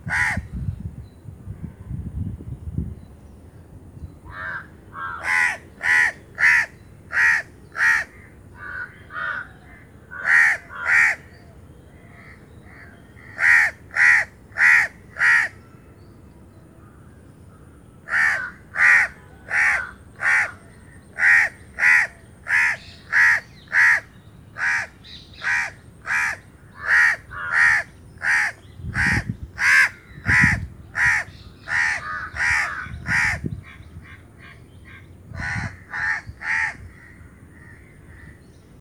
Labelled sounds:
House Crow (Corvus splendens)
- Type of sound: call